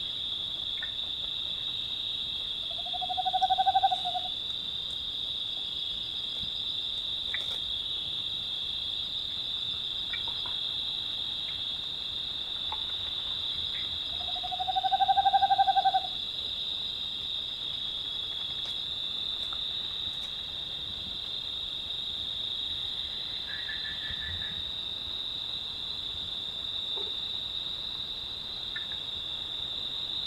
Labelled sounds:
'Santa Marta' Screech-Owl (Megascops sp)
- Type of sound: song
- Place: San Lorenzo road, Santa Marta mountains, Magdalena, Colombia
- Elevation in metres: 2200
- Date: 2016-04-05 19:30